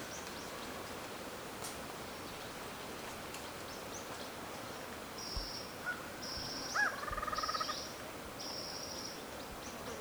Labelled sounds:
Black-crowned Antshrike (Thamnophilus atrinucha)